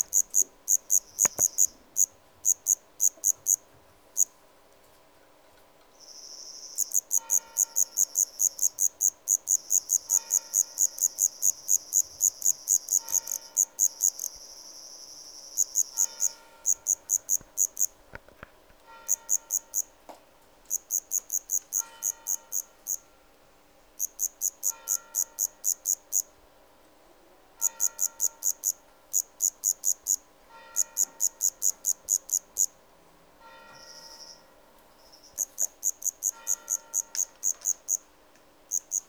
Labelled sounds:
Eumodicogryllus theryi
- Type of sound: calling song
- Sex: male
- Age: adult
- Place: (Andalucia), Doñana National park, salt marshes S Choza de Huerta Tejada, 2014-05-13 loc.3, Spain
- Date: 2014-05-14 23:01
- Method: studio recording
- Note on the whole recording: in collection, photo by Roy